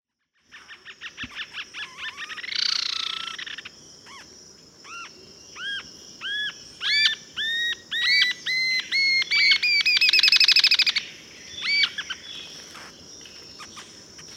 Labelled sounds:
White-chinned Jacamar (Galbula tombacea)
- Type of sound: song
- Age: adult
- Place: San Lorenzo, Loreto, Peru
- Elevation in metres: 160
- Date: 2022-11-05 08:30